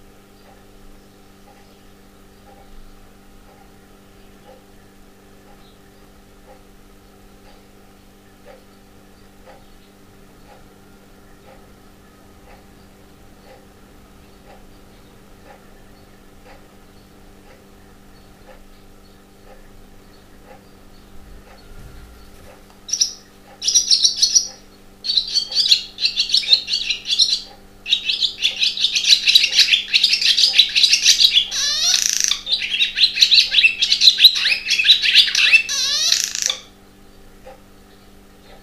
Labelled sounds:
Barn Swallow (Hirundo rustica)